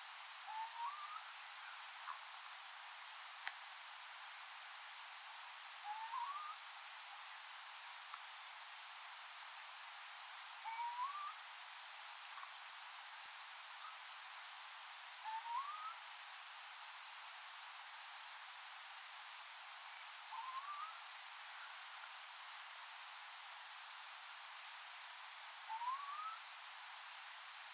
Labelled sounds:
Little Owl (Athene noctua)
- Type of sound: call